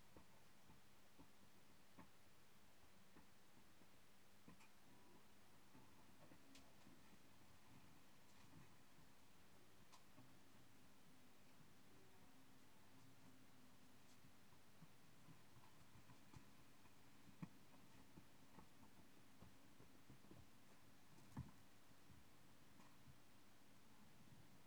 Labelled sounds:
Prenj Meadow Bush-cricket (Metrioptera prenjica)
- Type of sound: calling song